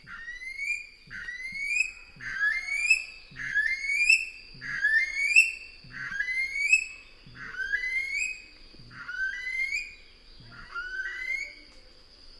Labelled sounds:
White-throated Rail (Dryolimnas cuvieri)
- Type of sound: song
- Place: Diana, Antsiranana Province, Madagascar
- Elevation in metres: 1100
- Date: 2017-11-09 16:30